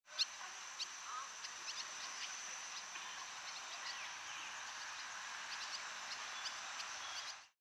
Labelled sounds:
Pacific Swallow (Hirundo tahitica)
- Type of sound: call
- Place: Golfcourse area. Fraser's Hill (Bukit Fraser), Pahang, Malaysia
- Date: 2014-05-27 16:00